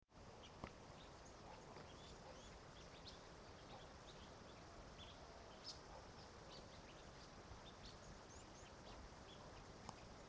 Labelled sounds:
Bar-throated Minla (Actinodura strigula)
- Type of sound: call
- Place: Yuksom, West Sikkim, Sikkim, India
- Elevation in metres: 1600
- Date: 2016-01-15 08:00